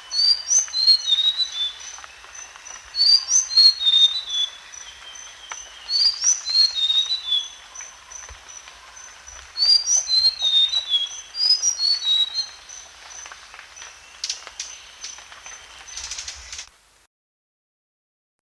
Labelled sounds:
Grey-chested Jungle Flycatcher (Cyornis umbratilis)
- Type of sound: song